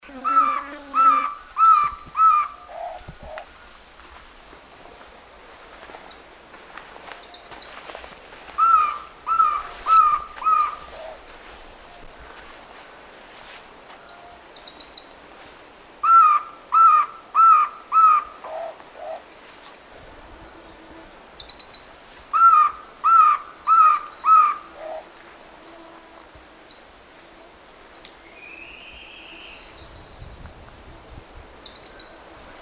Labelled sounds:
Running Coua (Coua cursor)
- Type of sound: song
- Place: Berenty Reserve, Toliara Prov., Madagascar
- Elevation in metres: 160
- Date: 2013-12-11 10:30